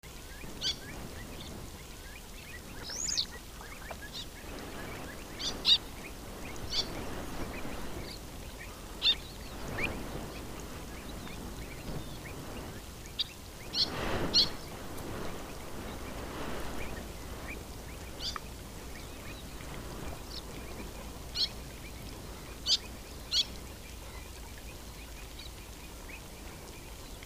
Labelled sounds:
Little Tern (Sternula albifrons)
- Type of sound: flight call
- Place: salinas de bonanza, sanlúcar de barrameda, cádiz, andalucía, Spain
- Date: 2016-06-18
- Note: Fuerte viento. Grabado en una zona donde la especie pesca. Es una tabla de salina cerca de una estación de bombeo de aguas la cual, al funcionar, levanta muchos animalillos de los cuáles se alimentan diversas especies de aves